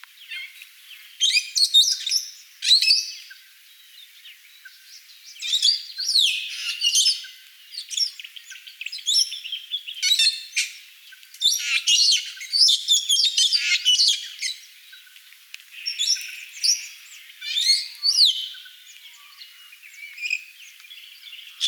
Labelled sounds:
Yellow-fronted Parrot (Poicephalus flavifrons)
- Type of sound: call
- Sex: female, male
- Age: adult
- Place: East Shewa, Oromia, Ethiopia
- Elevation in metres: 1600
- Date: 2019-11-07 09:30
- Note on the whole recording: Natural calls from a pair of individuals excavating a cavity nest in a large tree. Both individuals were removing material from inside the tree and calling, about 8 meters above ground